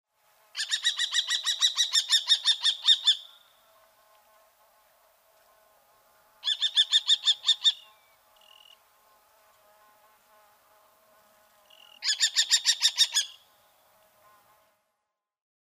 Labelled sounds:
Common Kestrel (Falco tinnunculus)
- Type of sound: call, flight call
- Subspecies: tinnunculus
- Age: juvenile
- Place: Kiskunhalas, Kiskunhalas District, Bács-Kiskun, Hungary
- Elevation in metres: 130
- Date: 2020-08-12 12:00